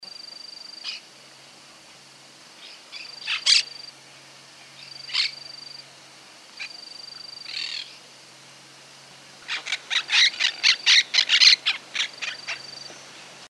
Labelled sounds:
Monk Parakeet (Myiopsitta monachus)
- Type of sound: call
- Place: Rio Pixaim, Poconé, Mato Grosso, Brazil
- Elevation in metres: 110
- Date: 2007-07-11 11:17
- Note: DCB 581-8Bc